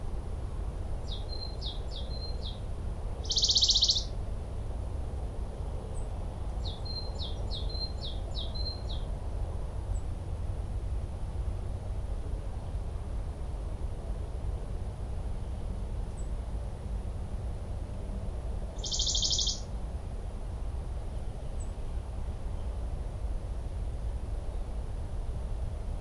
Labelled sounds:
Western Bonelli's Warbler (Phylloscopus bonelli)
- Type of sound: song
- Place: Rovereto, Autonomous Province of Trento, Trentino-South Tyrol, Italy
- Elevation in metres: 750
- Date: 2021-04-24 09:10